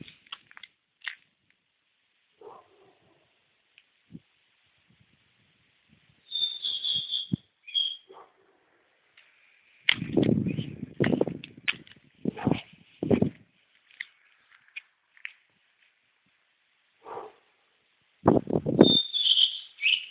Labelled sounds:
Common Redstart (Phoenicurus phoenicurus)
- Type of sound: song